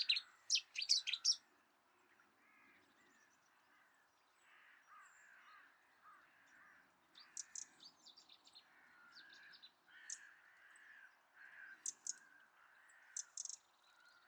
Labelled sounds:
Cetti's Warbler (Cettia cetti)